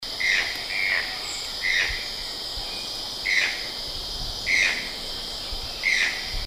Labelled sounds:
Channel-billed Toucan (Ramphastos vitellinus)
- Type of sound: Song
- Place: Cachoeira II, Entre Rios, Bahia, Brazil
- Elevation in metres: 50
- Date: 2009-01-16 6:51